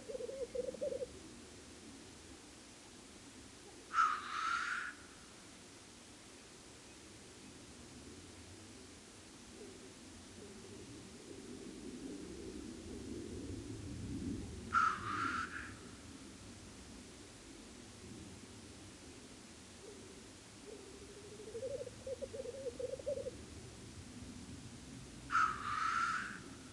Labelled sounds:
Black Grouse (Lyrurus tetrix)
- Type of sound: song